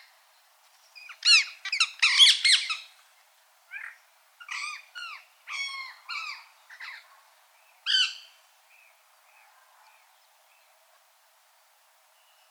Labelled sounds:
Rose-ringed Parakeet (Psittacula krameri)